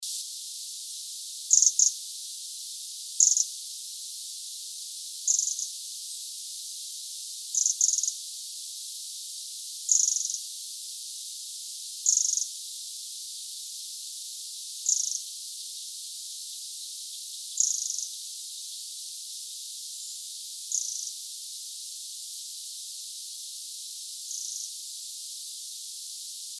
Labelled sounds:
Eurasian Wren (Troglodytes troglodytes)
- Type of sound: alarm call
- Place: Siebentischwald, Augsburg, Bavarian Swabia, Bavaria, Germany
- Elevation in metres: 500
- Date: 2015-10-31 08:00
- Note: in mixed forest; near two little creeks -- sound was trapped